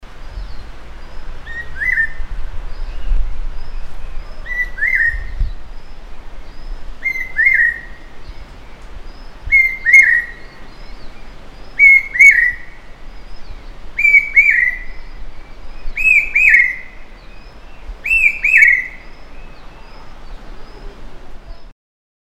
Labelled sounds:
Large Hawk-Cuckoo (Hierococcyx sparverioides)
- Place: Trongsa, Bhutan
- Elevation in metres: 1800
- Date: 2010-01-05